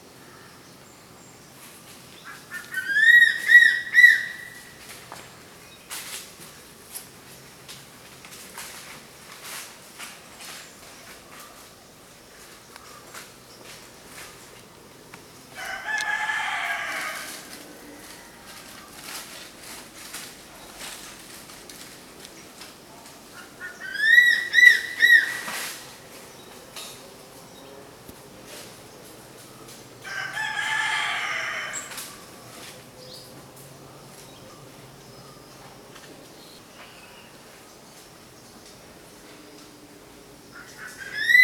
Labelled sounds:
Crested Serpent Eagle (Spilornis cheela)
- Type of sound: call